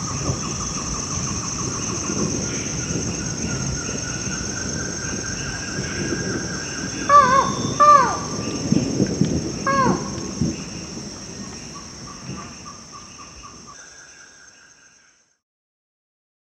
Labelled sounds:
Buckley's Forest Falcon (Micrastur buckleyi)
- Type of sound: song